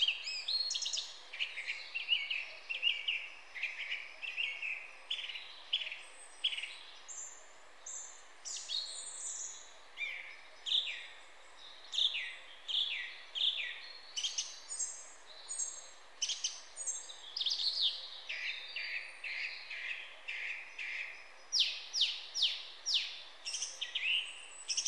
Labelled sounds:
Song Thrush (Turdus philomelos)
- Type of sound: song